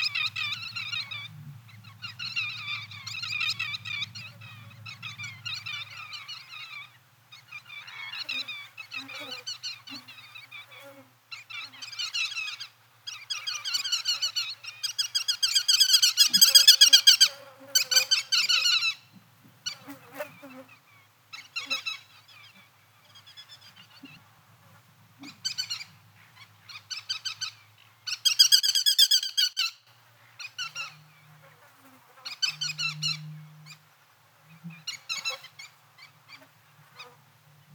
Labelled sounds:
Banded Lapwing (Vanellus tricolor)
- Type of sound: flight call